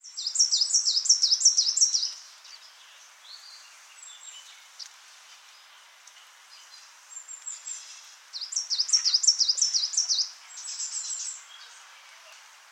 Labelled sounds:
Coal Tit (Periparus ater)
- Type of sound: song
- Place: Calçada de Monte Castro, São Vicente, Braga, Portugal
- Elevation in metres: 180
- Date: 2024-03-05 11:01